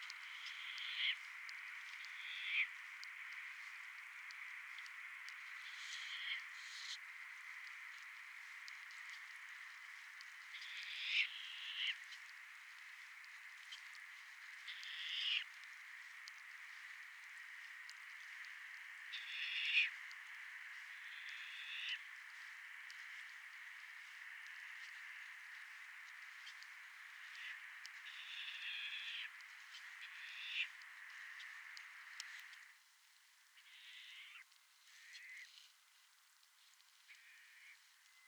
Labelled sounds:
Short-eared Owl (Asio flammeus)